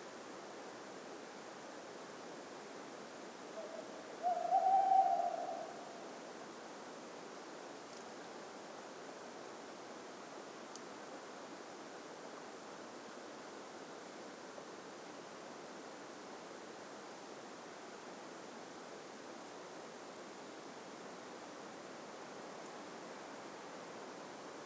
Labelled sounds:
Tawny Owl (Strix aluco)
- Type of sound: song